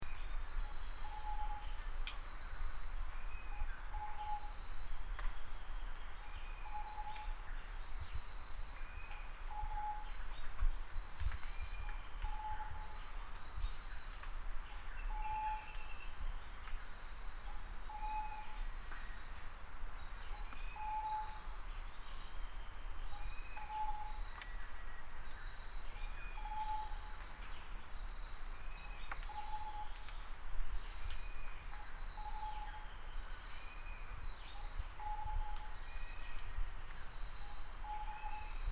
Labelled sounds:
Purple Quail-Dove (Geotrygon purpurata)
- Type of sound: song
- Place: Reserva Mangaloma, Pichincha, Ecuador
- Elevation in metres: 730
- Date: 2012-07-10 07:35
- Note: Vocalizing from a hidden perch about 1.5m above the ground in a dense thicket of fallen branches in the forest understory. Minor filtering added in an attempt to amplify target sound, which was 20-25m from the mic